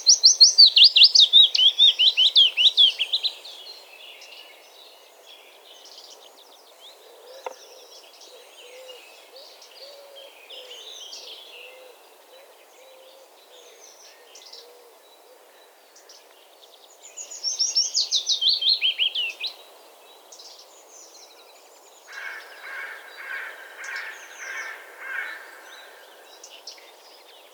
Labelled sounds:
Willow Warbler (Phylloscopus trochilus)
- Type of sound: song